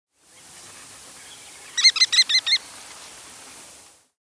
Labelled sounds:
American Kestrel (Falco sparverius)
- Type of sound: flight call
- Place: Panoche Rd, (near Paicines), San Benito County, California, United States
- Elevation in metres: 280
- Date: 2017-01-30 10:18